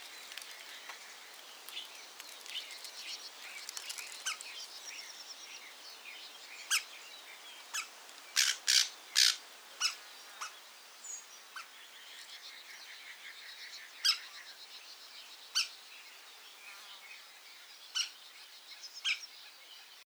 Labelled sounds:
Canyon Towhee (Melozone fusca)